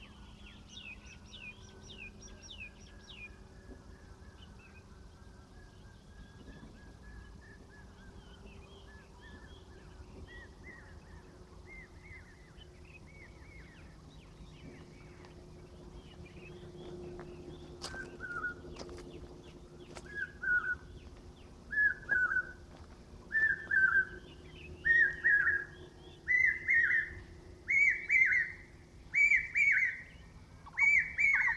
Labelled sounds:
Large Hawk-Cuckoo (Hierococcyx sparverioides)